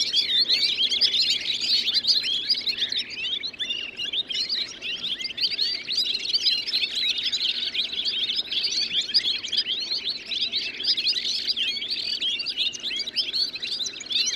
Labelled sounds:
Yemen Linnet (Linaria yemenensis)
- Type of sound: call